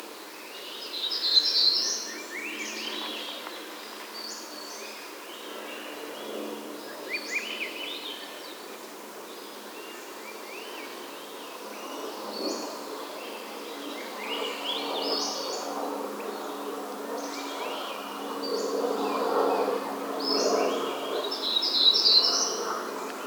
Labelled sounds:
Black-throated Grey Warbler (Setophaga nigrescens)
- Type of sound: song
- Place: Pacific Spirit Regional Park, Canada
- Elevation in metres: 100
- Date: 2019-07-08 08:00
- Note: with noise from the plane